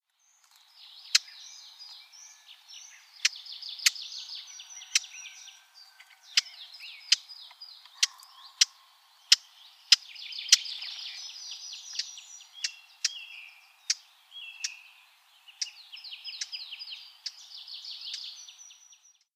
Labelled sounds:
Eurasian Blackcap (Sylvia atricapilla)
- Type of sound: call
- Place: Riesewohld, Dithmarschen, Schleswig-Holstein, Germany
- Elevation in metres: 30
- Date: 2011-04-16